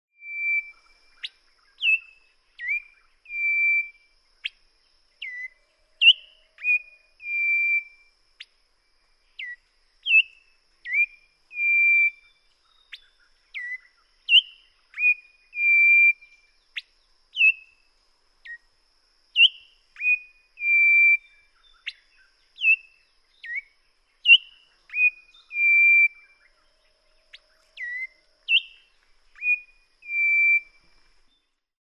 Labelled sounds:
Pale-breasted Illadopsis (Illadopsis rufipennis)